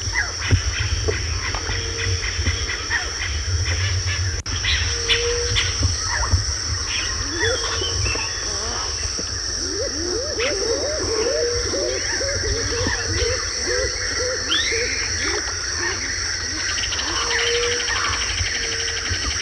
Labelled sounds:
Capped Heron (Pilherodius pileatus)
- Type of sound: call